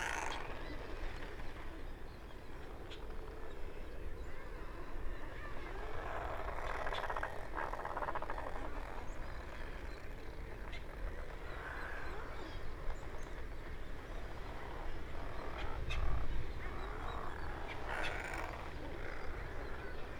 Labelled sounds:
Razorbill (Alca torda)
- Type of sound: call